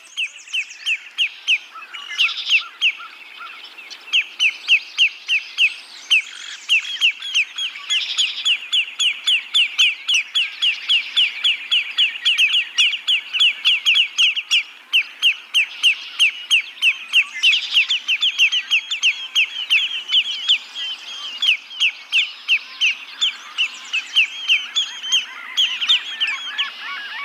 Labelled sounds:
Lesser Yellowlegs (Tringa flavipes)
- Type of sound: call
- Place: Prime Hook, DE, United States
- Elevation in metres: 0
- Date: 2011-05-01 08:24